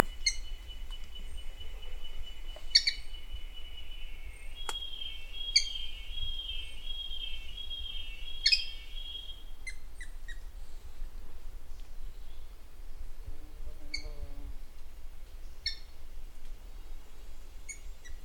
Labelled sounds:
White-bellied Tody-Tyrant (Hemitriccus griseipectus)
- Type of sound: call, song
- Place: Sinop, Mato Grosso, Brazil
- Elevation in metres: 340
- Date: 2021-10-09 08:30